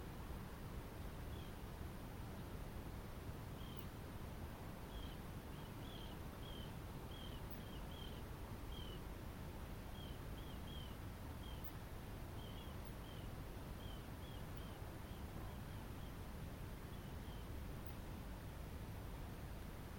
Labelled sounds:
Arctic Tern (Sterna paradisaea)
- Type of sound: nocturnal flight call
- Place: Darley Dale, Derbyshire, England, United Kingdom
- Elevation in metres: 170
- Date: 2021-08-15 00:46